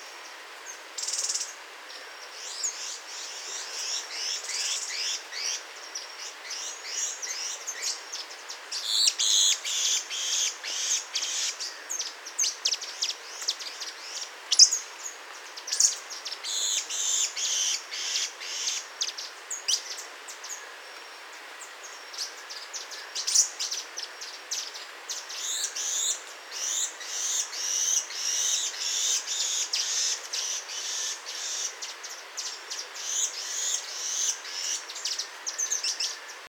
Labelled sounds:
Foothill Stipplethroat (Epinecrophylla spodionota)
- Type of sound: call